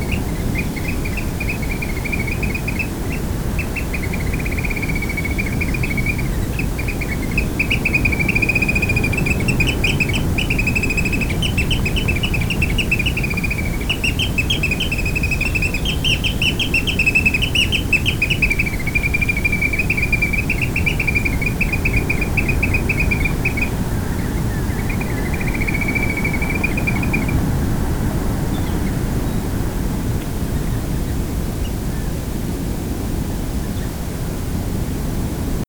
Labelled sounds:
Eurasian Oystercatcher (Haematopus ostralegus)
- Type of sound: call